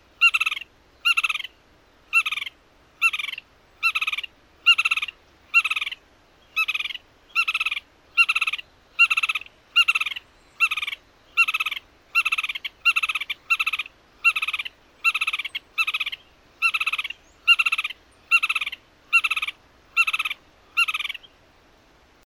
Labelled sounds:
Tschudi's Tapaculo (Scytalopus acutirostris)
- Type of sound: song